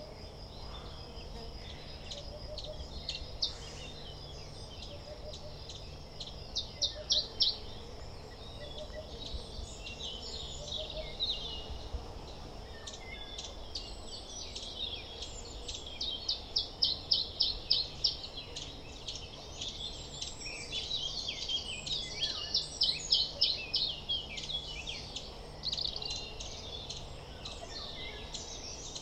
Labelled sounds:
Iberian Chiffchaff (Phylloscopus ibericus)